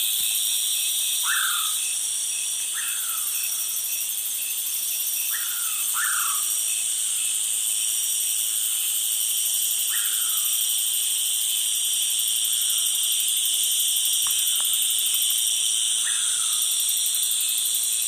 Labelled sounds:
Ocellated Poorwill (Nyctiphrynus ocellatus)
- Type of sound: song